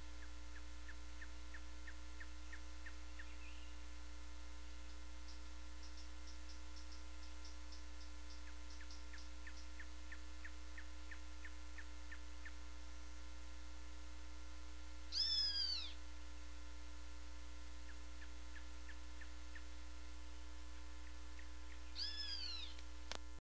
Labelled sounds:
Southern White-fringed Antwren (Formicivora grisea)
- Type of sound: song